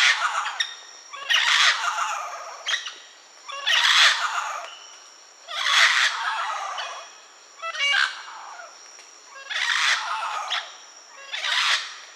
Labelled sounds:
Northern Mealy Amazon (Amazona guatemalae)
- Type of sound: call